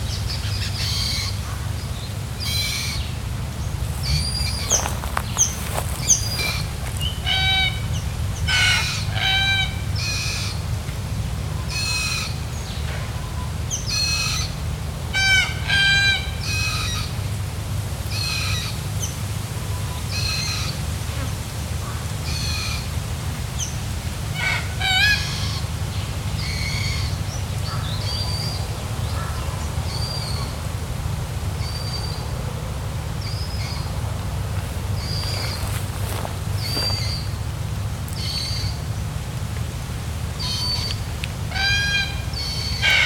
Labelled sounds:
Red-tailed Black Cockatoo (Calyptorhynchus banksii)
- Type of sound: call